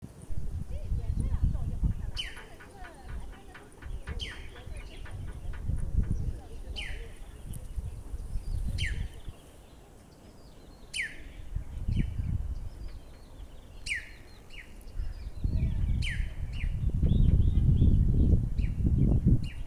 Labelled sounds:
Masked Laughingthrush (Pterorhinus perspicillatus)
- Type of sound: call
- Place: Xiamen, Fujian, China
- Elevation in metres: 220
- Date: 2023-04-26 11:08